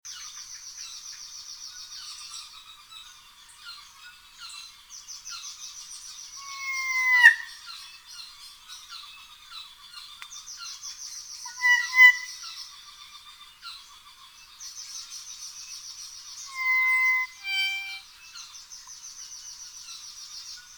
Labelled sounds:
North Island Kokako (Callaeas wilsoni)
- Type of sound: Song
- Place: Tiritiri Matangi Island, New Zealand
- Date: 2005-01-06